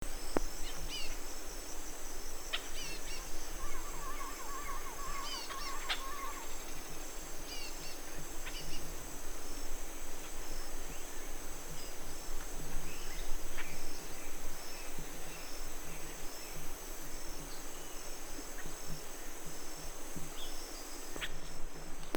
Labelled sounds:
Giant Cowbird (Molothrus oryzivorus)
- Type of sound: call
- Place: Ramal Seringal Cachoeira, Xapuri, Acre, Brazil
- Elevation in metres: 260
- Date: 2013-06-24 16:30